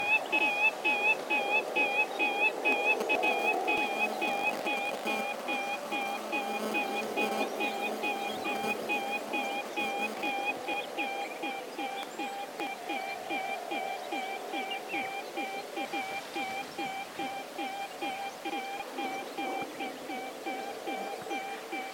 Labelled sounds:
Red-chested Flufftail (Sarothrura rufa)
- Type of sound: call
- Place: Klerksdorp, Southern DC, North West, South Africa
- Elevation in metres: 1500
- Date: 2018-07-09 11:00
- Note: Some noise removed. At a perennial fountain in the middle of an otherwise very dry area